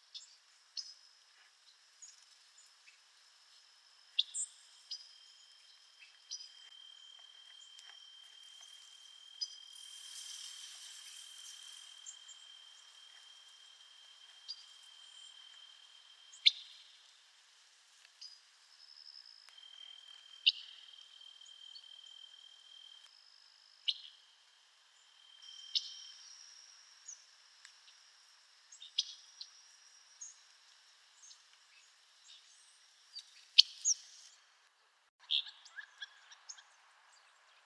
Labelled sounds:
Dickcissel (Spiza americana)
- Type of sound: call